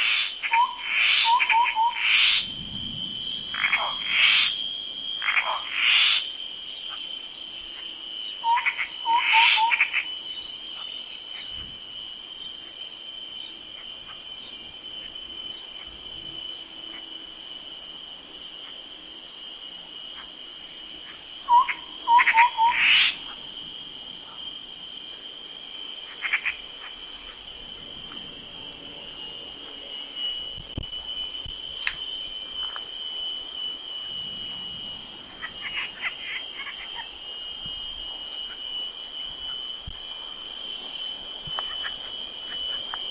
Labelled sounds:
Fluffy-backed Tit-Babbler (Macronus ptilosus)